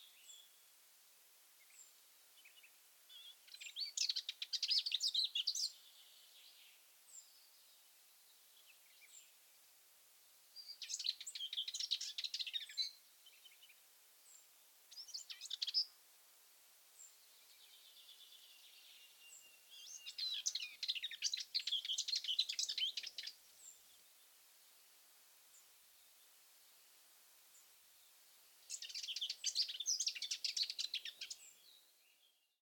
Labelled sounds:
Western Subalpine Warbler (Curruca iberiae)
- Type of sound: song